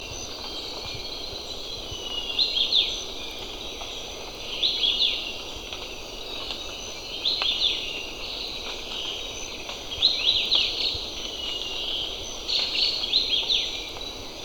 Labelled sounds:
Dusky-capped Greenlet (Pachysylvia hypoxantha)
- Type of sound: song
- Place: Moises trail, Sao Gabriel da Cachoeira, Amazonas, Brazil
- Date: 2006-07-23 06:30
- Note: ID certainty 90%. (Archiv. tape 393 side B track 9 seq. B)